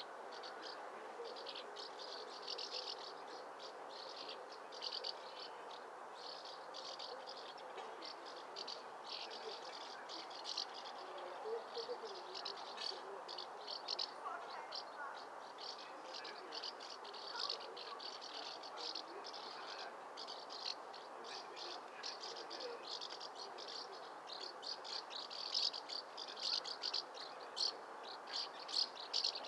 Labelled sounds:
Common House Martin (Delichon urbicum)
- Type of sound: flight call